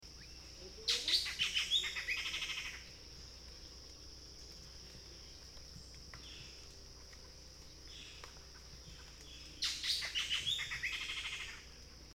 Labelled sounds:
Black-headed Saltator (Saltator atriceps)
- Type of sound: song
- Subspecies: suffuscus
- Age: adult
- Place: Camino a Miguel Aguilar, Mexico
- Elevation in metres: 650
- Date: 2021-10-09 08:00